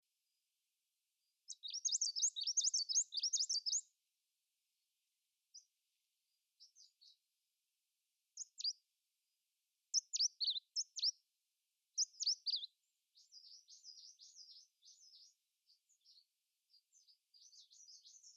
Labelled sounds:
Hartert's Leaf Warbler (Phylloscopus goodsoni)
- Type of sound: song
- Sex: male
- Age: adult
- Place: Tianmu Mountain, Hang Zhou Shi, Zhe Jiang Sheng, China
- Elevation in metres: 900
- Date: 2019-09-13 07:05